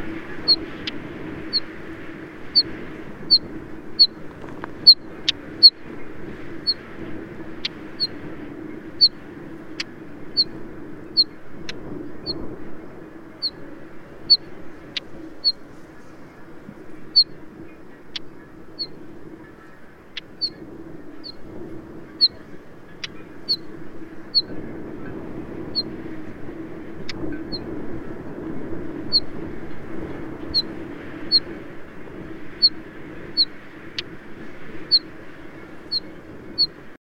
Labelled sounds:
Northern Wheatear (Oenanthe oenanthe)
- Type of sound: call